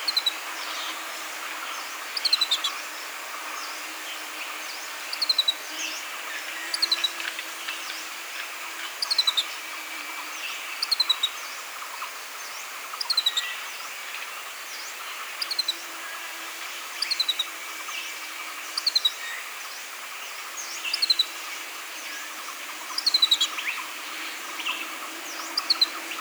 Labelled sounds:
Vietnamese Greenfinch (Chloris monguilloti)
- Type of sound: call